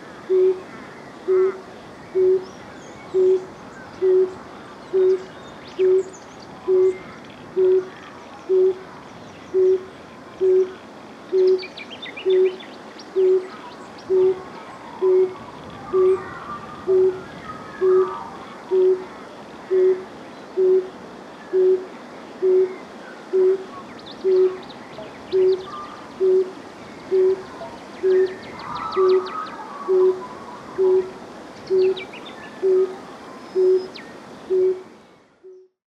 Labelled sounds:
Brush Bronzewing (Phaps elegans)
- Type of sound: song